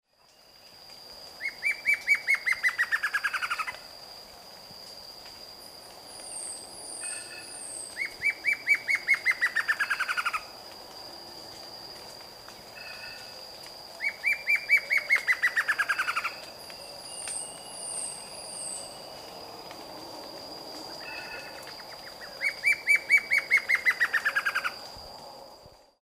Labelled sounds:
Plain Antvireo (Dysithamnus mentalis)
- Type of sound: song
- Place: Montividiu, Goiás, Brazil
- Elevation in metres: 850
- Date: 2015-01-27 08:00